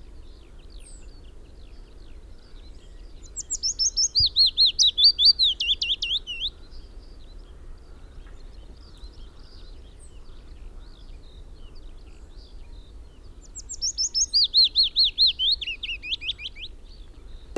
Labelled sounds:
Willow Warbler (Phylloscopus trochilus)
- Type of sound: song